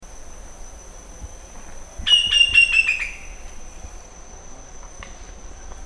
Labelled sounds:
Cinnamon Woodpecker (Celeus loricatus)
- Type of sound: song
- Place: Reserva Mangaloma, Pichincha, Ecuador
- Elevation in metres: 850
- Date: 2014-07-06 08:30